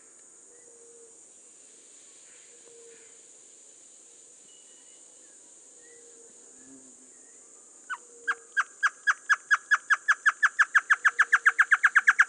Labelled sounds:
Great Antshrike (Taraba major)
- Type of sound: song